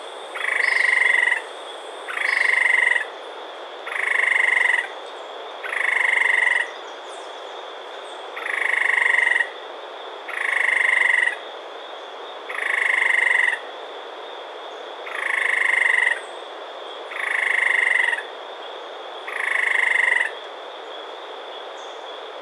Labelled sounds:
Stiles's Tapaculo (Scytalopus stilesi)
- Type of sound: song
- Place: Santuario de Flora y Fauna Otún-Quimbaya, Pereira, Risaralda, Colombia
- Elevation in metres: 1700
- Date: 2018-11-11 10:00